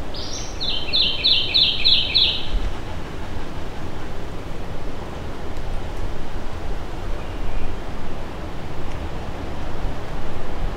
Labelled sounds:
Kentucky Warbler (Geothlypis formosa)
- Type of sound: song